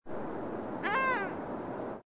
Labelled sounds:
Yellow-legged Gull (Larus michahellis)
- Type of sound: call
- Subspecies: atlantis
- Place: Montaña Clara, Lanzarote, Las Palmas, Canary Islands, Spain
- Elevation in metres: 200
- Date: 2020-01-30 06:00